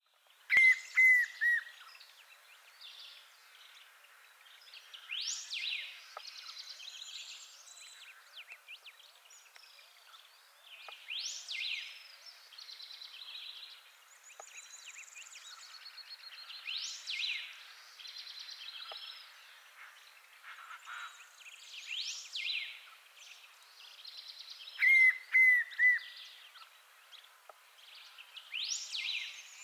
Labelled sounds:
Chaco Puffbird (Nystalus striatipectus)
- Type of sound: song
- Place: Taco Pozo, Chaco Province, Argentina
- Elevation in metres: 260
- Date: 2017-11-14 7:10